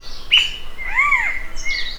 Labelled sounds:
Squirrel Cuckoo (Piaya cayana)
- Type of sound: call
- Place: Pooks Hill Lodge (near Springfield), Cayo District, Belize
- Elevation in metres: 90
- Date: 2023-04-21 06:31